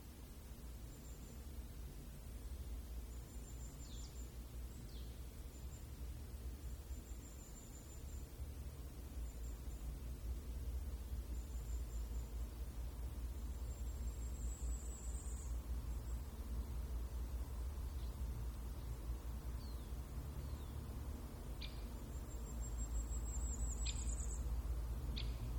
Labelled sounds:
Common Firecrest (Regulus ignicapilla)
- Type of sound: song
- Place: Hanover Region (near Uetze), Lower Saxony, Germany
- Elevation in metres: 60
- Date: 2022-03-06 07:00